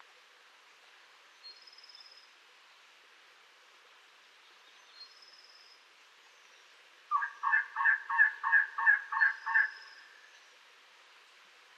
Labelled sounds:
Elegant Trogon (Trogon elegans)